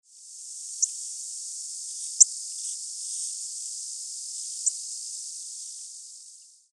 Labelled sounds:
Pampa Finch (Embernagra platensis)
- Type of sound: call
- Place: SF de Paula, Rio Grande do Sul, Brazil
- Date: 2007-04-07